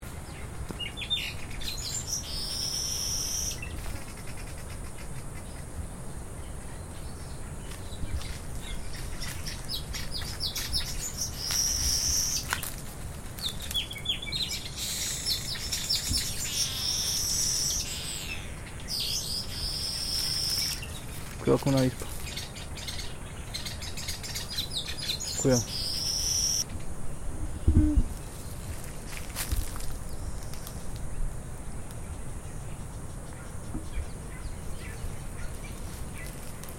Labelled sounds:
Village Weaver (Ploceus cucullatus)
- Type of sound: song
- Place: Mbam et Djerem National Park, starting point in the bank of the river, Cameroon
- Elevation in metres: 750
- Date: 2019-03-07 11:00
- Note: Same male as XC468042 but three minutes later